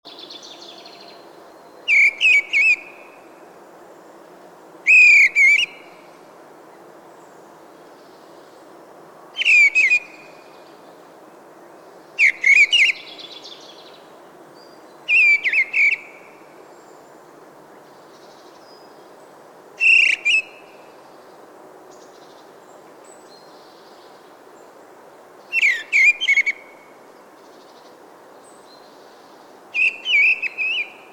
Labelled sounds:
Mistle Thrush (Turdus viscivorus)
- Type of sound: song
- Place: Tafelbergheide, Huizen, Netherlands
- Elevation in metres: 20
- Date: 2009-02-27 9:00